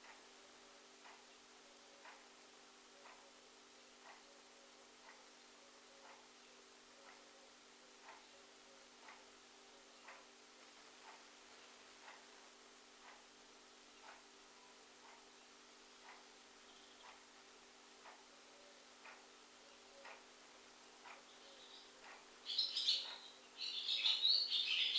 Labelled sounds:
Barn Swallow (Hirundo rustica)